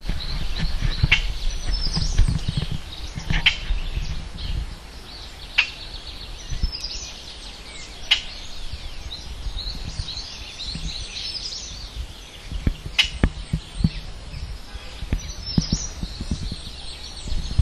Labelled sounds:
Great-tailed Grackle (Quiscalus mexicanus)
- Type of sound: call
- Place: El Valle de Antón, Antón, Provincia de Coclé, Panama
- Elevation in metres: 600
- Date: 2020-05-21 07:30